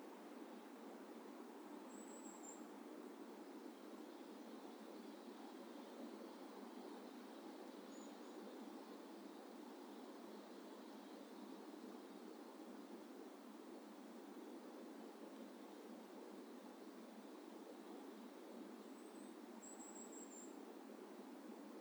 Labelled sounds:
Goldcrest (Regulus regulus)
- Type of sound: call